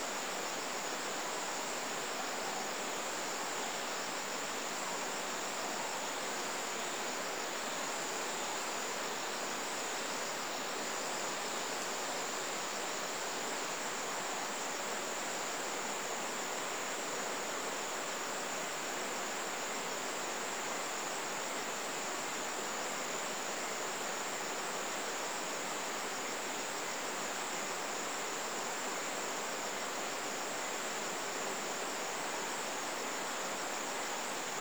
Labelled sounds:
Parasongella ornaticeps
- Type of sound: calling song